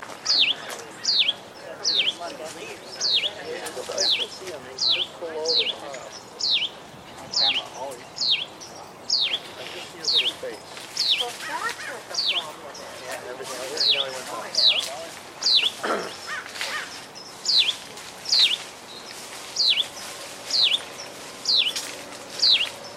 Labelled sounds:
Hutton's Vireo (Vireo huttoni)
- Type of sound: call
- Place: Frank G. Bonelli Park, San Dimas, Los Angeles County, California, United States
- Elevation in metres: 300
- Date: 2016-02-20 10:38
- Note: Recorded in a suburban park while the bird was foraging in an oak. Pasadena Audubon Society trip. Human voices and an airplane are also audible. The bird was on the north side of the lake roughly 1/2 mile from the location of the marker for this park. Equipment: Sony PCM-M10 recorder and a Sennheiser MKE-400 microphone. Modifications to the file: cropped